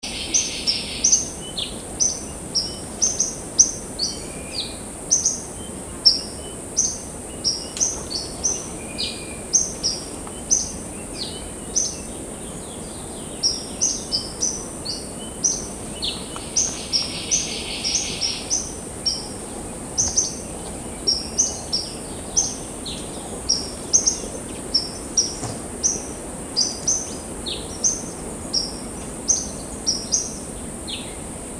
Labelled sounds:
White-tailed Crested Flycatcher (Elminia albonotata)
- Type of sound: song
- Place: Chowo Forest patch, Nyika NP, Malawi
- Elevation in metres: 2200
- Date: 2017-12-03 10:30